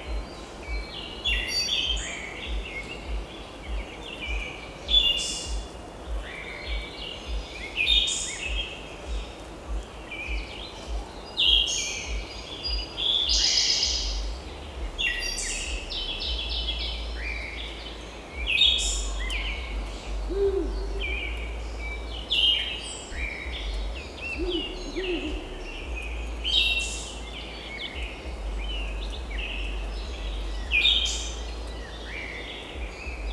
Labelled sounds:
Ural Owl (Strix uralensis)